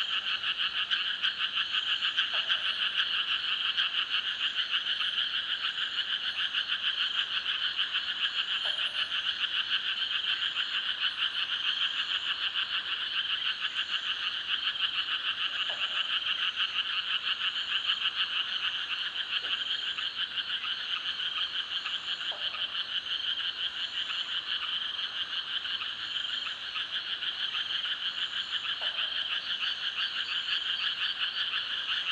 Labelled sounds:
Broad-palmed Frog (Litoria latopalmata)
- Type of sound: advertisement call